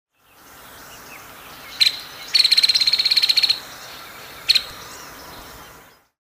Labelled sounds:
Nuttall's Woodpecker (Dryobates nuttallii)
- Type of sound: flight call
- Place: Navajo Canyon Open Space Preserve, San Diego, San Diego County, California, United States
- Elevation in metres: 60
- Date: 2017-01-08 09:33